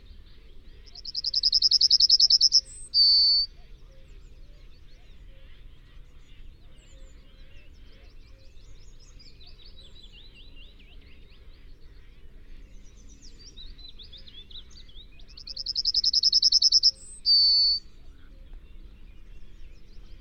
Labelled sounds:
Yellowhammer (Emberiza citrinella)